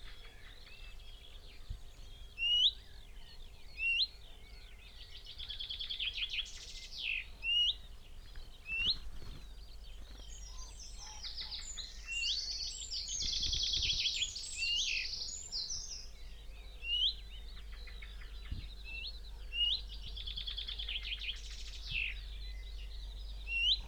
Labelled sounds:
Willow Warbler (Phylloscopus trochilus)